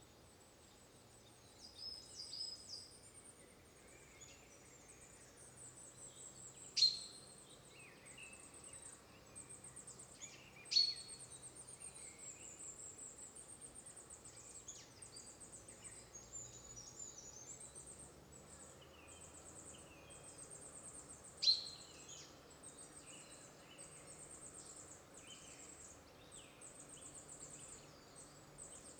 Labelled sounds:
Common Chaffinch (Fringilla coelebs)
- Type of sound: call